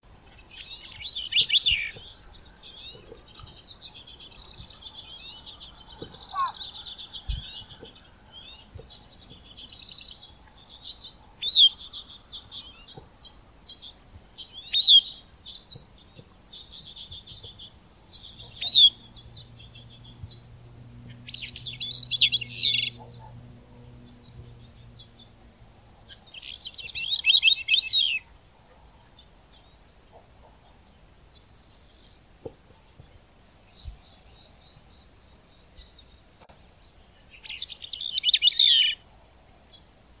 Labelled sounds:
Grey-cheeked Thrush (Catharus minimus)
- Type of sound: call, song
- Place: Nome, Nome, Alaska, United States
- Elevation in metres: 40
- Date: 2018-05-28 08:00